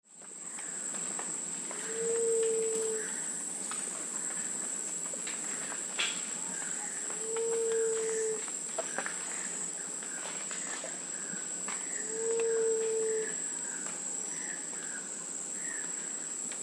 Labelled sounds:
Grey-chested Dove (Leptotila cassinii)
- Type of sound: song
- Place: El Valle-Utría National Park Trail, Colombia
- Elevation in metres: 30
- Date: 2017-01-29 09:45